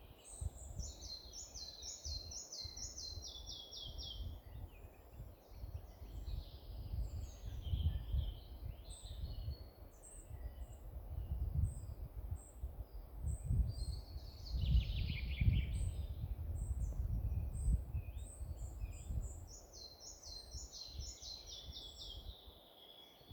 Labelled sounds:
Red-breasted Flycatcher (Ficedula parva)
- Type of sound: song